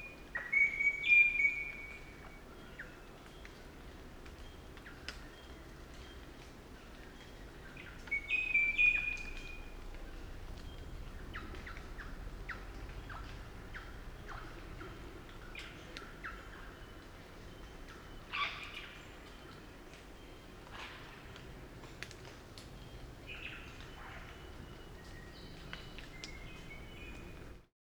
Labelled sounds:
Crimson Rosella (Platycercus elegans)